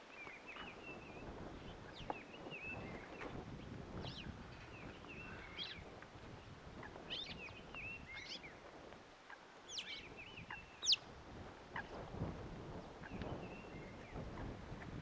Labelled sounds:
Mistle Thrush (Turdus viscivorus)
- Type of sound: song
- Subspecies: deichleri
- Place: Oukaimeden, Al Haouz, Marrakesh-Safi, Morocco
- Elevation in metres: 2600
- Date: 2022-03-04 09:00